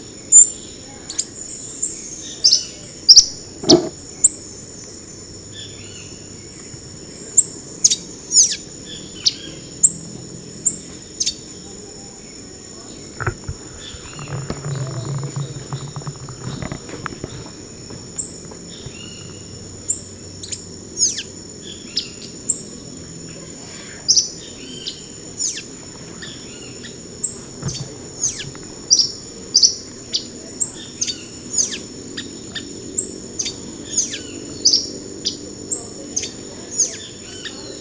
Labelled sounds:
Scaly-breasted Hummingbird (Phaeochroa cuvierii)
- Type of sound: song